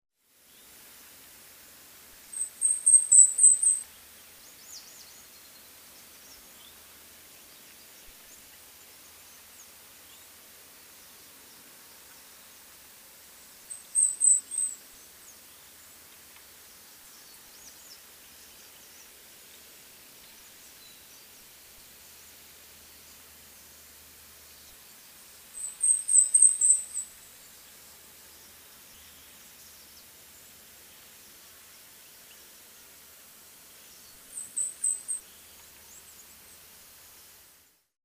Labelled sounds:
Cape May Warbler (Setophaga tigrina)
- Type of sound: song
- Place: River Lakes Conservation Area near Viera, Brevard Co, Florida, United States
- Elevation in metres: 0
- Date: 2018-05-07 09:25